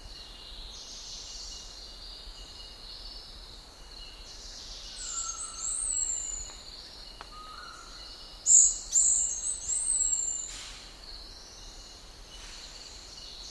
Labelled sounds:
Sao Tome Scops Owl (Otus hartlaubi)
- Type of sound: song